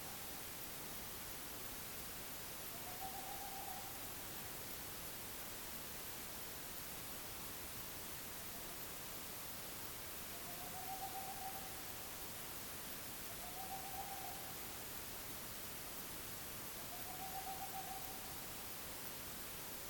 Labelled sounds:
Boreal Owl (Aegolius funereus)
- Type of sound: song